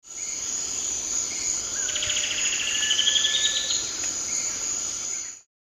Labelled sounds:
Striped Woodcreeper (Xiphorhynchus obsoletus)
- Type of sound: song
- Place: French Guiana crique Limonade amont, Saül, French Guiana
- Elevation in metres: 210
- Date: 2008-03-01 06:50